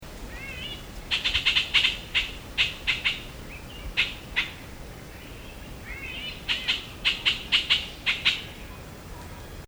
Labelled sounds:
Puff-throated Bulbul (Alophoixus pallidus)
- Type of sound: call
- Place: Khao Yai National Park, Nakhon Ratchasima, Thailand
- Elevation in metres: 780